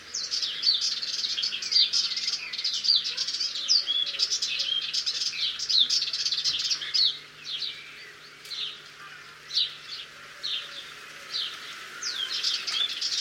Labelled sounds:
Sardinian Warbler (Curruca melanocephala)
- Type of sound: song
- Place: Gerani, Chania, Crete, Greece
- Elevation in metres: 10
- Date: 2013-05-09 06:30
- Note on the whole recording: Lito Beach Hotel